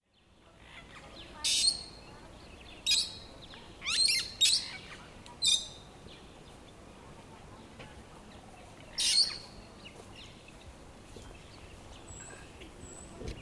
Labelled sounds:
Brown-headed Parrot (Poicephalus cryptoxanthus)
- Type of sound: call
- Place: Satara Camp, Kruger National Park (near Kruger Park), Ehlanzeni, Mpumalanga, South Africa
- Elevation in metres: 280
- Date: 2017-04-01 16:00
- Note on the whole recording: Calling from tall trees in grassy area of campsite